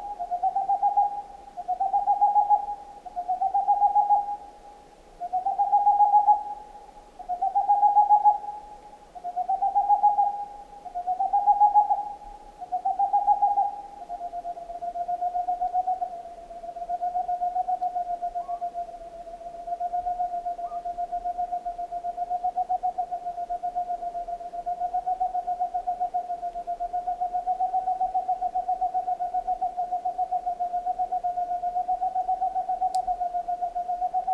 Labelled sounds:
Boreal Owl (Aegolius funereus)